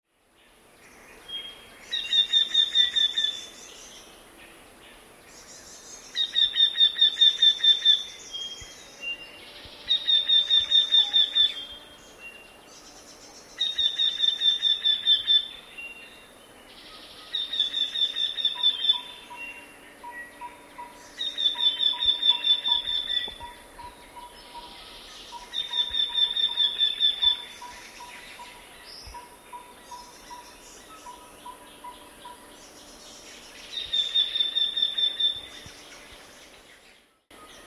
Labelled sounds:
Black-collared Apalis (Oreolais pulcher)
- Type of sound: song
- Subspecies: pulcher
- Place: Gatwamba Forest, Kenya
- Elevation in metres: 2300
- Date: 2015-11-02 12:10
- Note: Birds singing from dense roadside understory